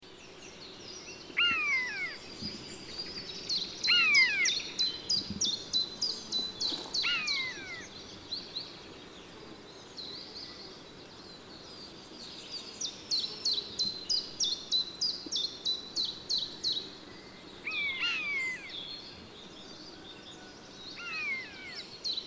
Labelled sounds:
Common Buzzard (Buteo buteo)
- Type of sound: call, flight call
- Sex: female, male
- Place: Knyszyn Forest (near Karczmisko), Podlaskie Voivodeship, Poland
- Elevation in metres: 170
- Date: 2014-04-22 13:00
- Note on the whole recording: habitat: temperate coniferous forest behaviour: pair of birds flying over the forest